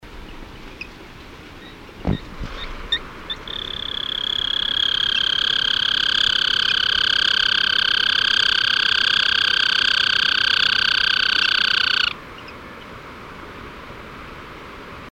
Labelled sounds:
Paramo Tapaculo (Scytalopus opacus)
- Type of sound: song
- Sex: male
- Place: Carchi: Aguas Hediondas, Páramo El Angel, Ecuador
- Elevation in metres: 3600
- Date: 1991-11-21 06:13
- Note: Collected (ZMUC 80129). Tape ref. XXXVIIIA 58-60